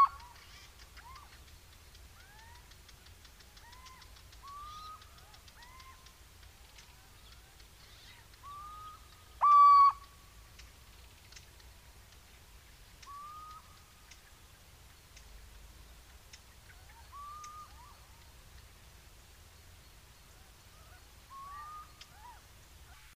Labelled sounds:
Little Owl (Athene noctua)